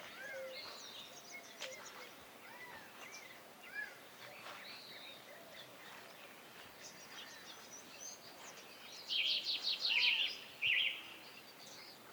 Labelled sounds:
Flame-colored Tanager (Piranga bidentata)
- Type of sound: song